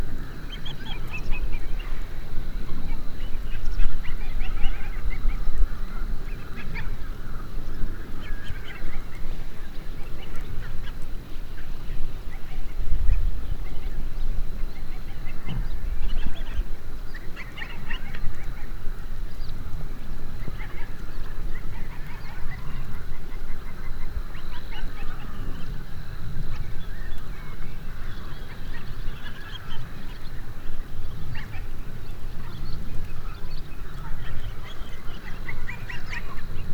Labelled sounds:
Common Pochard (Aythya ferina)
- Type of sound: call
- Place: Brandenburg (near Schwedt/Oder), Gryfino County, Brandenburg, Germany
- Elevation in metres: 0
- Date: 2017-05-06 20:30
- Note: courtship calls by a group of 20 birds. Unmodified recording